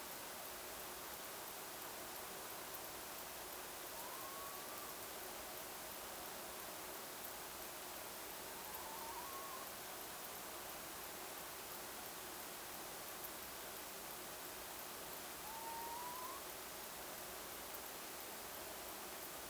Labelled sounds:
Little Owl (Athene noctua)